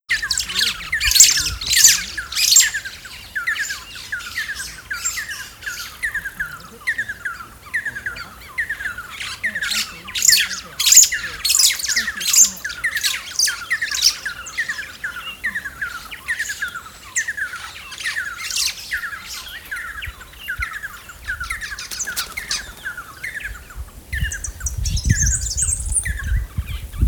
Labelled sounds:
Red-and-yellow Barbet (Trachyphonus erythrocephalus)
- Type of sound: duet, song
- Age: adult
- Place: Kinna Airstrip, Meru National Park, Meru County, Kenya
- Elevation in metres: 600
- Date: 2024-03-05 11:29
- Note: Birds dueting at top of thorn tree in arid savannah. Too far to determine subspecies. Recording amplified using Audacity